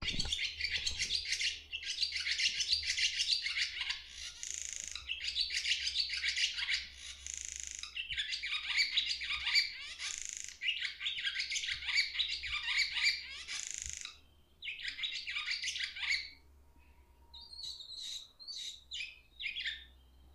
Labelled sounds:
Barn Swallow (Hirundo rustica)
- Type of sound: call, song, subsong
- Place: Gmina Żytno (near Pukarzów), Powiat radomszczański, Łódzkie, Poland
- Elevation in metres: 220
- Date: 2021-05-27 16:00